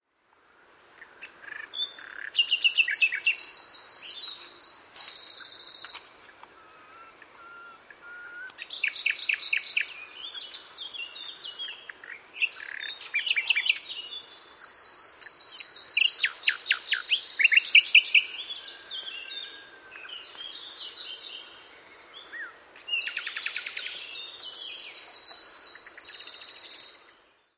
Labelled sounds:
Common Nightingale (Luscinia megarhynchos)
- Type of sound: song
- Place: Moirans, France
- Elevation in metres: 185
- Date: 2001-05-09